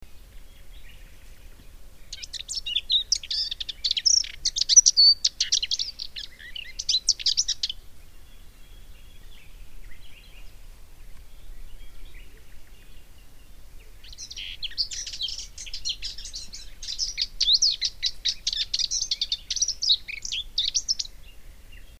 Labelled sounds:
Eastern Subalpine Warbler (Curruca cantillans)
- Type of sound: song
- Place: F34 - CAZEVIEILLE, Courtas, France
- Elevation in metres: 350
- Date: 2010-06-05